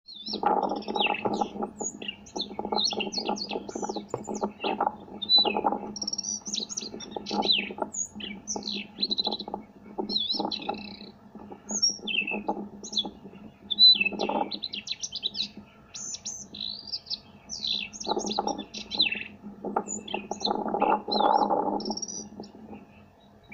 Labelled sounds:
Rufous-tailed Scrub Robin (Cercotrichas galactotes)
- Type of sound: song
- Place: Thessaloniki, Central Macedonia, Decentralized Administration of Macedonia and Thrace, Greece
- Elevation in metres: 0
- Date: 2019-06-09 08:00